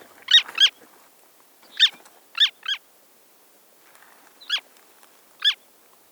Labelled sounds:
Long-tailed Jaeger (Stercorarius longicaudus)
- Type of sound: alarm call
- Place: Dalton Highway Mile 281, North Slope, Alaska, United States
- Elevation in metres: 800
- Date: 2023-06-10 09:00